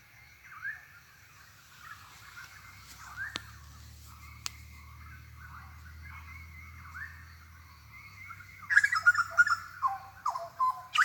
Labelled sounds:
Silver-backed Butcherbird (Cracticus argenteus)
- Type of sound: dawn song